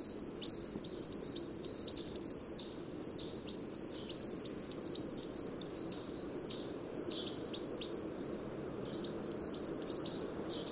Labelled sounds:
Coal Tit (Periparus ater)
- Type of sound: song